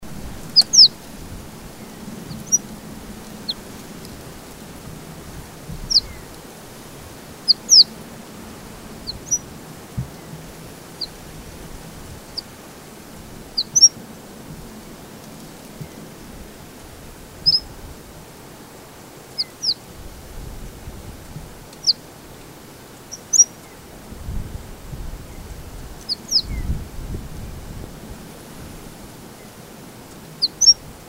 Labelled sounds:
Horned Lark (Eremophila alpestris)
- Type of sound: call
- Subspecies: enthymia
- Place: Pawnee National Grassland, Colorado, United States
- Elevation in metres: 1000
- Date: 2010-04-25
- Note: Bird sitting on a wire calling like this